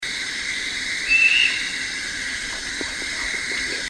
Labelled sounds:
Brown Fish Owl (Ketupa zeylonensis)
- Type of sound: call
- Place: vansda national park, India
- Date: 2012-07-10
- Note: immature bird call